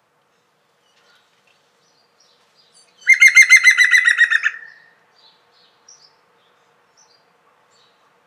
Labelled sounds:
European Green Woodpecker (Picus viridis)
- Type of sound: song
- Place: Montpellier, Hérault, Occitanie, France
- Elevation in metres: 40
- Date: 2023-01-31 14:48